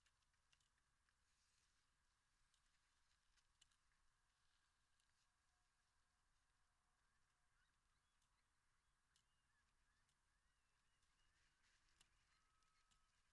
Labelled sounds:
Audubon's Warbler (Setophaga auduboni)
- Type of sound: call